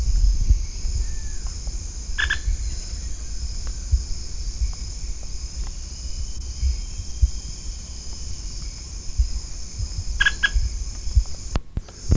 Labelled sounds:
Flammulated Bamboo Tyrant (Hemitriccus flammulatus)
- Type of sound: call
- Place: Cocha Cashu Biological Station, Manu National Park, Peru
- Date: 2001-09-10
- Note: series of two calls. Habitat: Evergreen lowland forest, Flood plain forest. Ref: CC6B768